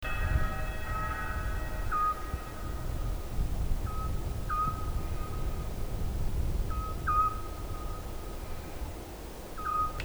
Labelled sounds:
Eurasian Scops Owl (Otus scops)
- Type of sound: song
- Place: Skradin, Šibenik-Knin County, Croatia
- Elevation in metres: 0
- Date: 2011-04-12
- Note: Recording starts with the 2.30am chime of a church clock. Two birds, one close, one distant, responding to each other